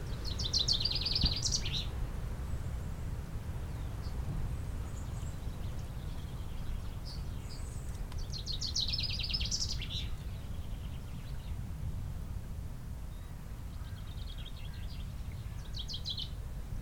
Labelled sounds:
Common Chaffinch (Fringilla coelebs)
- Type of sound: song